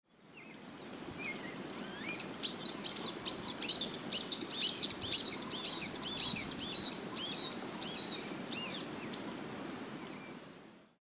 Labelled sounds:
White-collared Swift (Streptoprocne zonaris)
- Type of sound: song
- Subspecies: subtropicalis
- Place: Palanda, Zamora Chinchipe, Ecuador
- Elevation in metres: 1400
- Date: 2016-02-22 08:00